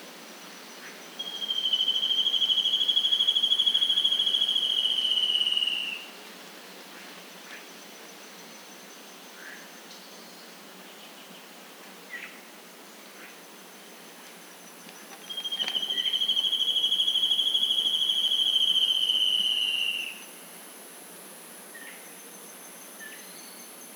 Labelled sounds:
Spot-backed Antshrike (Hypoedaleus guttatus)
- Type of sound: song